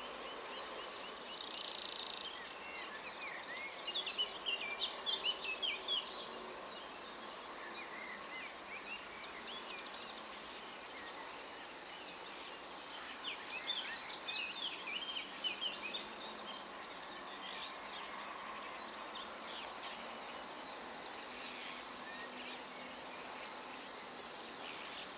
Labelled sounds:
Savi's Warbler (Locustella luscinioides)